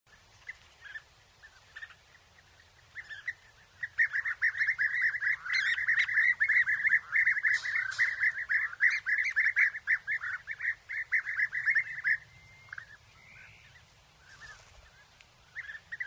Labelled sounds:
European Bee-eater (Merops apiaster)
- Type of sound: call, flight call
- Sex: female, male
- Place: espartinas, sevilla, andalucía, Spain
- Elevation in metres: 140
- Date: 2017-05-14
- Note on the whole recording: Parte 5 de 12. Colonia de abejarucos en un talud arenoso al pie de una alambrada la cual utilizan las aves para procesar las abejas que capturan y extraer el aguijón. En el momento de la grabación las aves estaban pleno proceso de cortejo